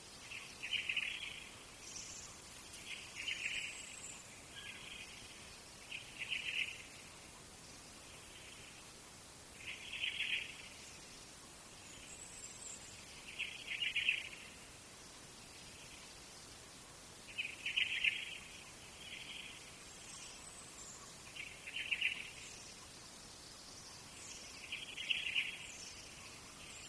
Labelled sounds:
Blyth's Shrike-babbler (Pteruthius aeralatus)